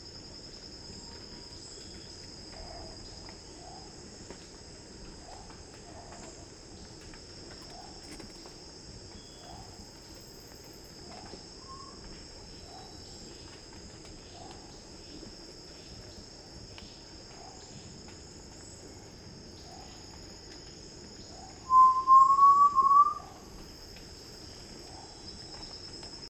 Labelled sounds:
Choco Tinamou (Crypturellus kerriae)
- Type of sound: song